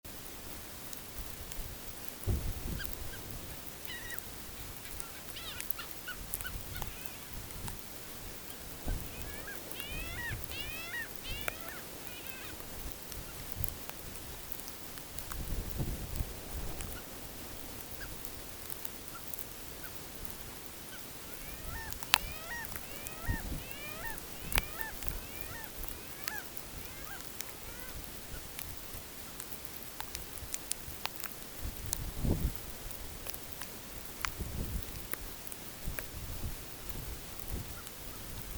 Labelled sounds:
Parasitic Jaeger (Stercorarius parasiticus)
- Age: adult
- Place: Skaw, Whalsay, Shetland, Scotland, United Kingdom
- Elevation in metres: 30
- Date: 2021-06-02 06:13